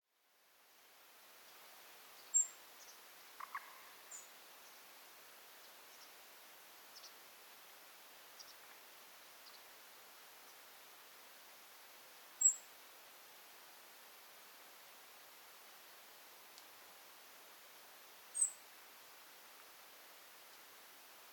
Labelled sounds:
European Robin (Erithacus rubecula)
- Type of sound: call
- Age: adult
- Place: Valle del Guadiato (near Villaviciosa de Córdoba), Córdoba, Andalucía, Spain
- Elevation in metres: 320
- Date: 2023-11-21
- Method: in the hand